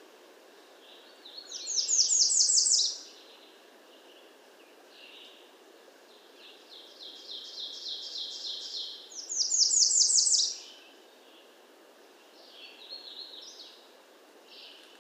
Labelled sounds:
American Redstart (Setophaga ruticilla)
- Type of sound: song